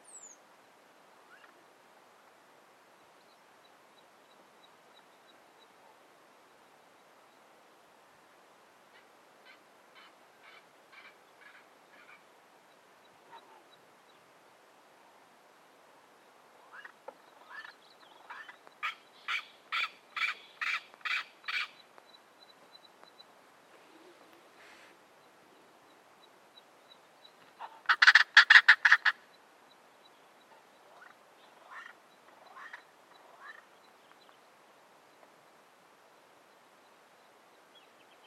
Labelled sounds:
Southern Black Korhaan (Afrotis afra)
- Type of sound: call